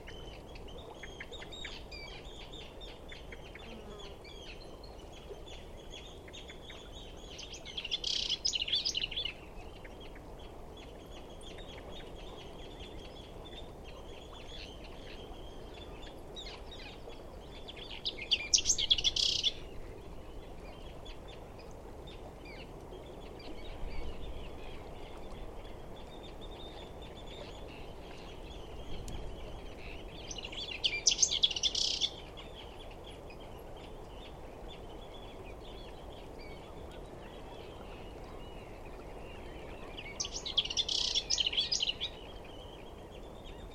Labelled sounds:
Arctic Tern (Sterna paradisaea)
- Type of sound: call